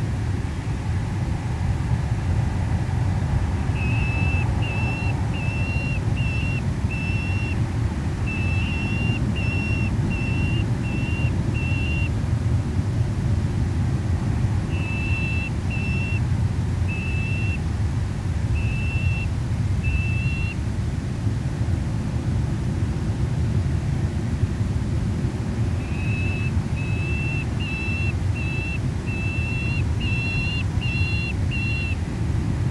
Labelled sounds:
Peregrine Falcon (Falco peregrinus)
- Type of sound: flight call